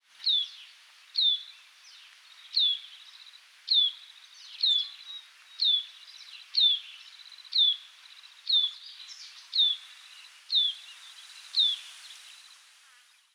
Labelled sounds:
Hill Prinia (Prinia superciliaris)
- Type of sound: song
- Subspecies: superciliaris
- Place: Phou Khoun, Luang Prabang, Laos
- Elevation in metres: 1400
- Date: 2023-04-13 09:00